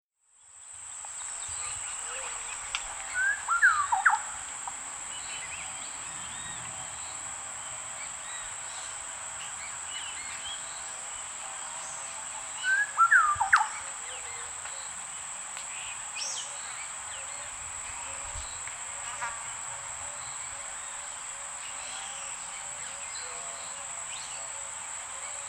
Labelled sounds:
Black-bellied Wren (Pheugopedius fasciatoventris)